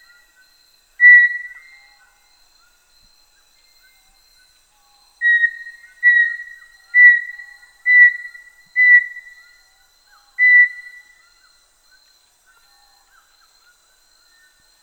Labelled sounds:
Bartlett's Tinamou (Crypturellus bartletti)
- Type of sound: song